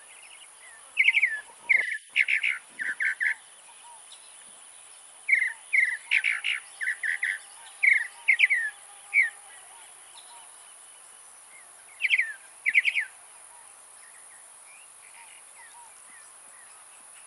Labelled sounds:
Tropical Mockingbird (Mimus gilvus)
- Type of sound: song